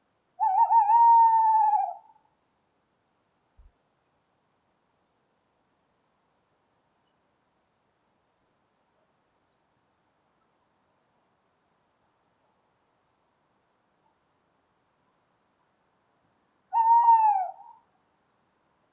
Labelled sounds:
Tawny Owl (Strix aluco)